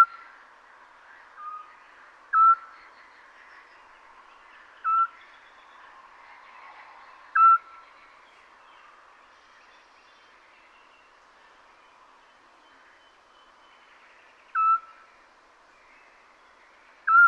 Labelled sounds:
Eurasian Scops Owl (Otus scops)
- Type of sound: duet